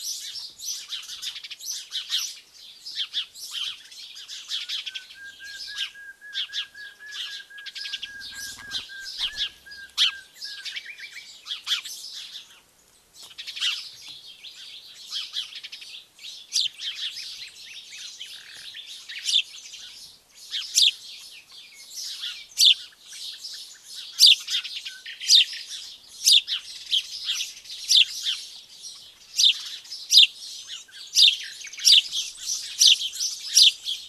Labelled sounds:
House Sparrow (Passer domesticus)